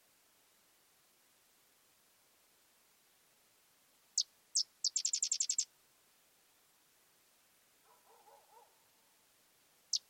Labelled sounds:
Sedge Wren (Cistothorus stellaris)
- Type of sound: song